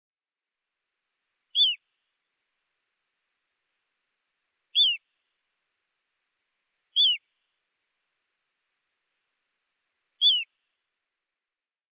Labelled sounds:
Little Ringed Plover (Charadrius dubius)
- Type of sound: call
- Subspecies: curonicus
- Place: Hyllekrog, Denmark
- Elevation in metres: 0
- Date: 2010-08-17 20:15